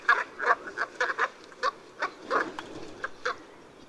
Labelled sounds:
Brant Goose (Branta bernicla)
- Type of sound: call
- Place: Den Oever, Netherlands
- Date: 2014-02-23
- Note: 17 ssp. bernicla, 3 ssp. hrota